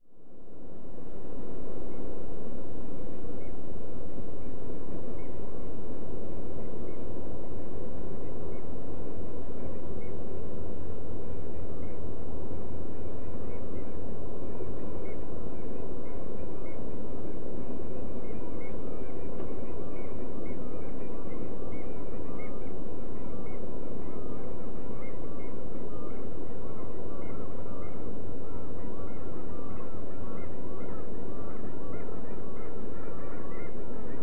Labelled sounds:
Long-tailed Duck (Clangula hyemalis)
- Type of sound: nocturnal flight call
- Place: Landsort, Nynäshamn Municipality, Stockholms län, Sweden
- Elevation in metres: 10
- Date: 2022-04-18 21:30